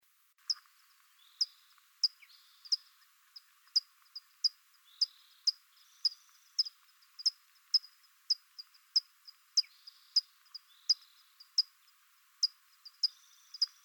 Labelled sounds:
California Towhee (Melozone crissalis)
- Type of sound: call
- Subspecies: crissalis
- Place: Haiwee Creek, Inyo County, United States
- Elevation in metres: 1500
- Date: 1995-06-25 05:00
- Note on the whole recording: a fast-paced call series at dawn